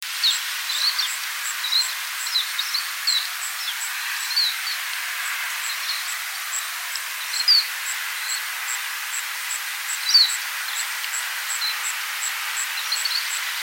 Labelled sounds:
Least Sandpiper (Calidris minutilla)
- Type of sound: call
- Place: Smith Bybee Wetlands, North Portland, Multnomah County, Oregon, United States
- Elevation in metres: 0
- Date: 2019-08-22 14:35